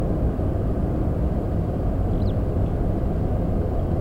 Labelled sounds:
Eurasian Skylark (Alauda arvensis)
- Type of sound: nocturnal flight call
- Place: Wolfenbüttel, Niedersachsen, Germany
- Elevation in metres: 90
- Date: 2021-09-21 06:21